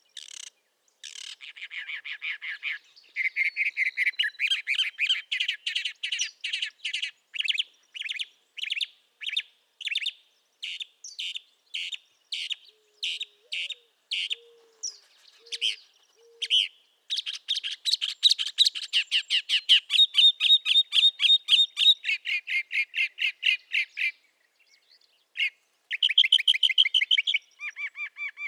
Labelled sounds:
Northern Mockingbird (Mimus polyglottos)